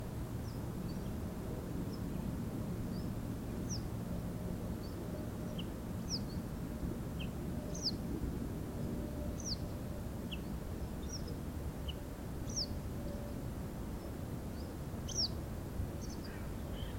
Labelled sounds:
Western Yellow Wagtail (Motacilla flava)
- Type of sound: flight call
- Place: Tessenderlo, Limburg, Vlaanderen, Belgium
- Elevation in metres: 30
- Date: 2017-09-21 09:10